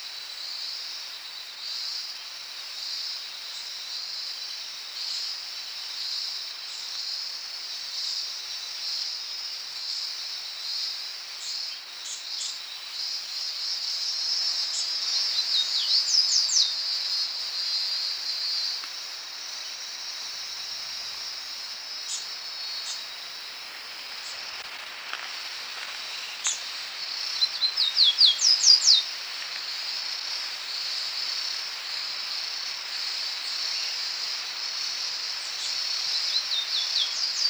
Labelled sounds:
Golden-crowned Warbler (Basileuterus culicivorus)